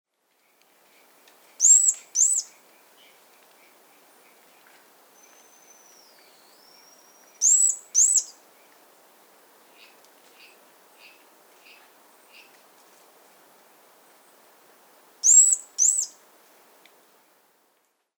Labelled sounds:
Tawny-rumped Tyrannulet (Phyllomyias uropygialis)
- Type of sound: song
- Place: Esmeraldas: Cayapachupa, Cordillera de Toisán, Cotacachi-Cayapas Ecological Reserve, Ecuador
- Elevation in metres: 3100